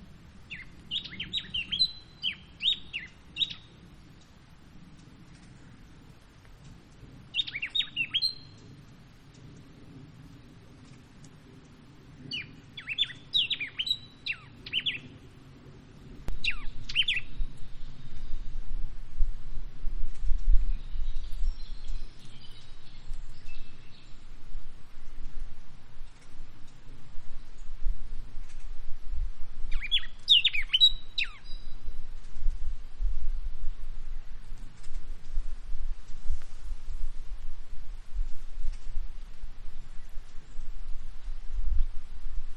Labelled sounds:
Grey-breasted Wood Wren (Henicorhina leucophrys)
- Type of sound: song